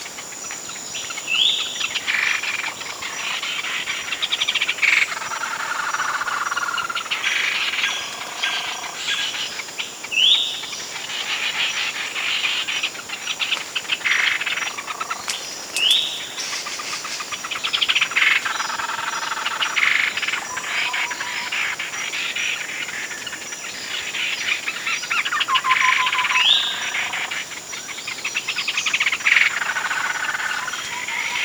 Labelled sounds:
Grey-hooded Babbler (Cyanoderma bicolor)
- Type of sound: call, song
- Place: Sabah: Sepilok, Borneo, Malaysia
- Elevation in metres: 30
- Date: 1982-12-06 08:00
- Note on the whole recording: Several excited bidrs together, including courtship display. Along main trail in primary forest